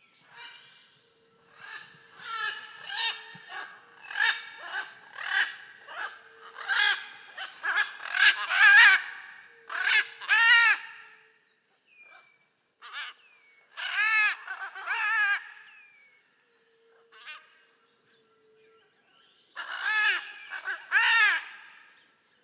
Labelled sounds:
Military Macaw (Ara militaris)
- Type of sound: call